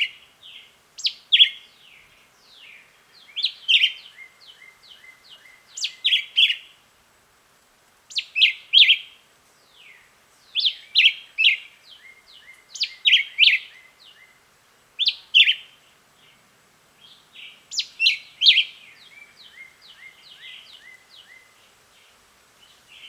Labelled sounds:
Black-whiskered Vireo (Vireo altiloquus)
- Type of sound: song